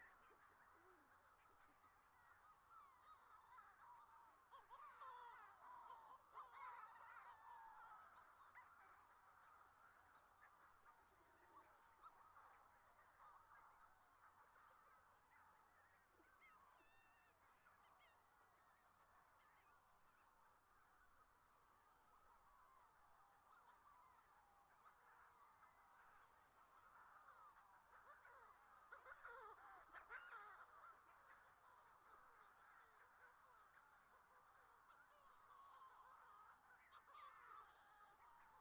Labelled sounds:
Manx Shearwater (Puffinus puffinus)
- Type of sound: call